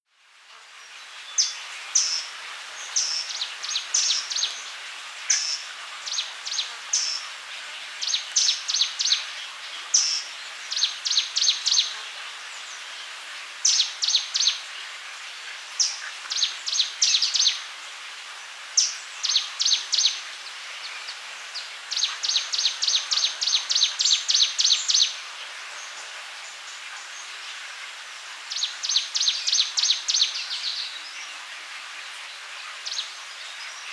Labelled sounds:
Rufescent Prinia (Prinia rufescens)
- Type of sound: call, song
- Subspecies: beavani
- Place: Pha Chong Sai, Muang Yai, Wiang Kaen District, Chiang Rai, Thailand
- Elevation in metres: 650
- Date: 2023-03-12 11:24